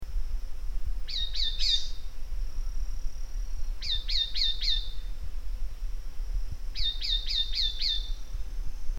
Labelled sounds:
Black-collared Apalis (Oreolais pulcher)
- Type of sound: song
- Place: Babanki, Mezam, Northwest, Cameroon
- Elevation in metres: 2100
- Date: 2015-11-22 16:30